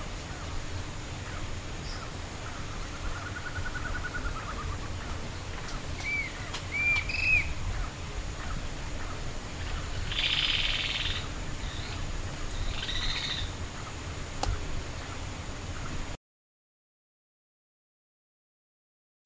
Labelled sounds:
Yellow-crowned Tyrannulet (Tyrannulus elatus)